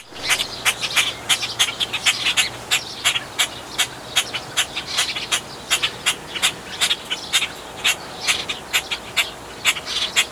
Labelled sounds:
Common Grackle (Quiscalus quiscula)
- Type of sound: call, song
- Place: Billings, Yellowstone County, Montana, United States
- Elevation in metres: 950
- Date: 2015-06-13 08:58